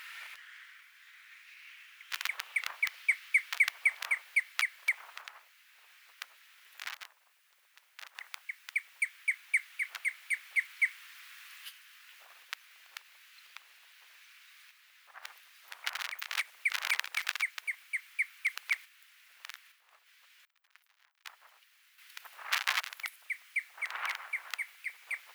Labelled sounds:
Sandy Gallito (Teledromas fuscus)
- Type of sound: call